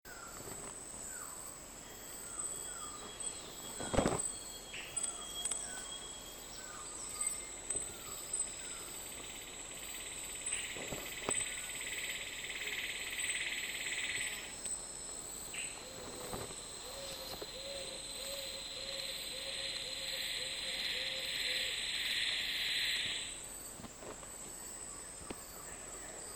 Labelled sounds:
Blue Jewel-babbler (Ptilorrhoa caerulescens)
- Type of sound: song, microphone noise
- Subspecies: neumanni
- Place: Karawari Lodge, East Sepik Province, Papua New Guinea
- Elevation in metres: 50
- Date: 2010-07-20 08:00